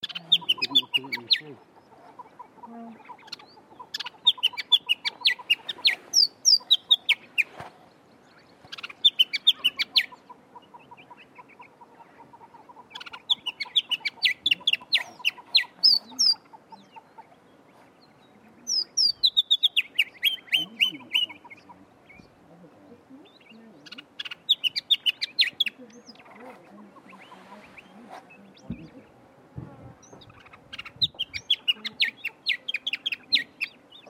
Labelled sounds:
Chestnut-vented Warbler (Curruca subcoerulea)
- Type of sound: song
- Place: Kgalagadi South, Kgalagadi District, Botswana
- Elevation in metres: 1100
- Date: 2017-12-17 16:00
- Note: Bird seen and heard calling from small trees and bushes around a campsite